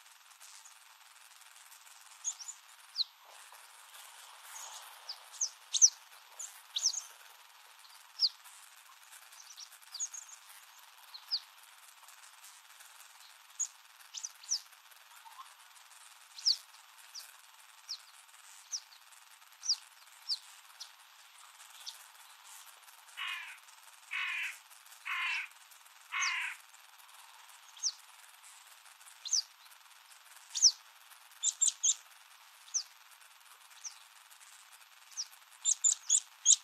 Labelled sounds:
White Wagtail (Motacilla alba)